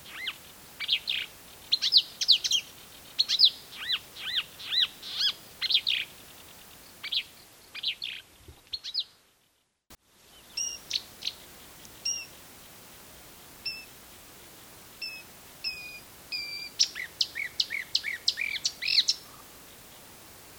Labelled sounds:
Marsh Warbler (Acrocephalus palustris)
- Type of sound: song